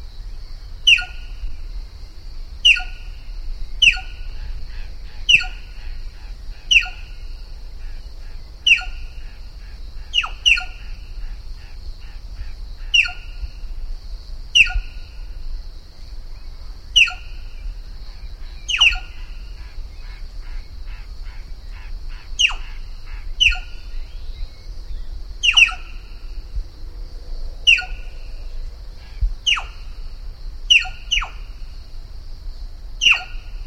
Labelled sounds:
Plush-crested Jay (Cyanocorax chrysops)
- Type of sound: call